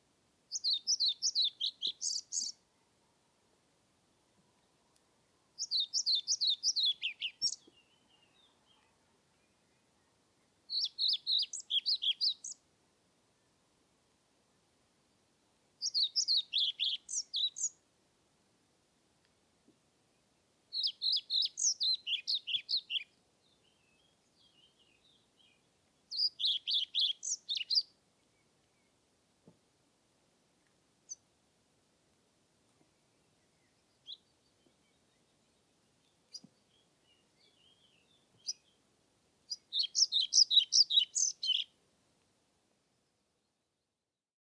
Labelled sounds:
European Pied Flycatcher (Ficedula hypoleuca)
- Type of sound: song